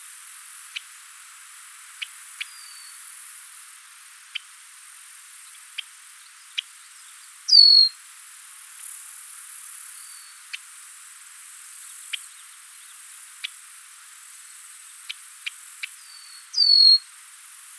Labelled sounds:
Red-winged Blackbird (Agelaius phoeniceus)
- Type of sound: call